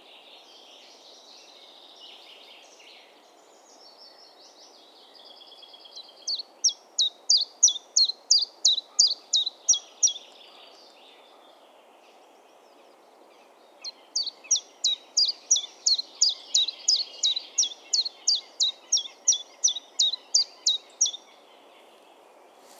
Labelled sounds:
Common Chiffchaff (Phylloscopus collybita)
- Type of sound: song